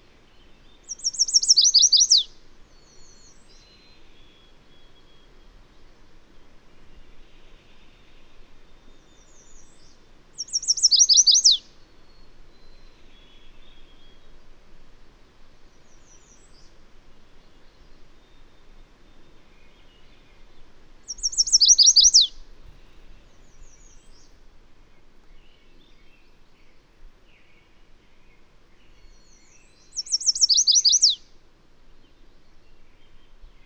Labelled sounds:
Chestnut-sided Warbler (Setophaga pensylvanica)
- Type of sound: song